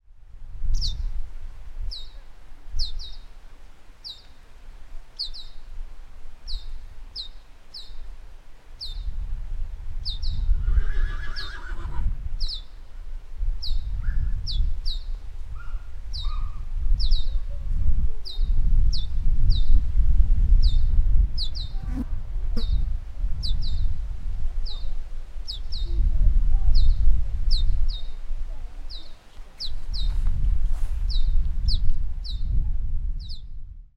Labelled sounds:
White Wagtail (Motacilla alba)
- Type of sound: call
- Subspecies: personata
- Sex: female, male
- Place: Ala Archa NP, Chuy Province, Kyrgyzstan
- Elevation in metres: 2500
- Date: 2022-07-11 14:00
- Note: Calls from two adults with a nest somewhere nearby, on buildings and wires. Same birds as featured in XC747749